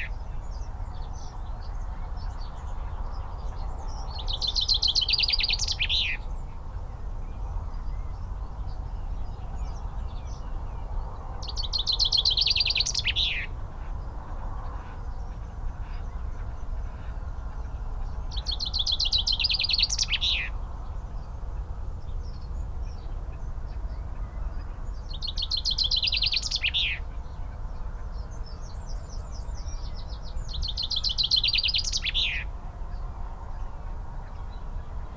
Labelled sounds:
Common Chaffinch (Fringilla coelebs)